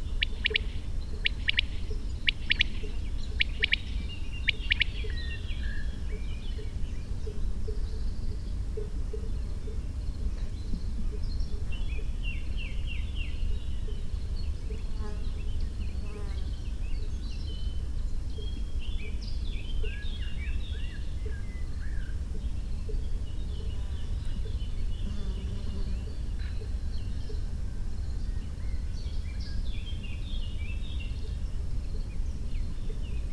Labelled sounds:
Common Quail (Coturnix coturnix)
- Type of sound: song